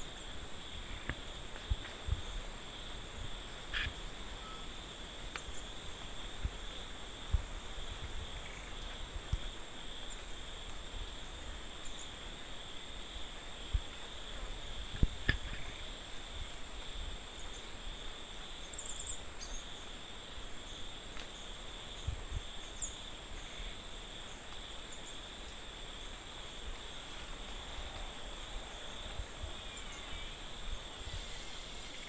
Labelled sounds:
White-bellied Dacnis (Dacnis albiventris)
- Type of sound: call, song
- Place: Picuroyacu, Maynas, Loreto Region, Peru
- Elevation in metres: 110
- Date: 2013-08-06 10:57
- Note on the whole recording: Recording amplified slightly, otherwise unaltered. Recorded from a group of five birds (3 males, 2 female plumaged birds) that foraged in a fruiting melostome and adjacent trees. Habitat: heavily degraded forest edge (edge of small patch of secondary forest in a field/second-growth mosaic) on nutrient poor, sandy soil (not pure white sands). Hot and sunny; sky 50% overcast